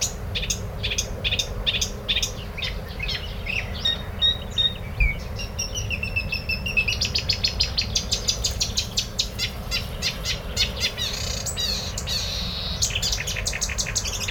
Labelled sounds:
Marsh Warbler (Acrocephalus palustris)
- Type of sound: song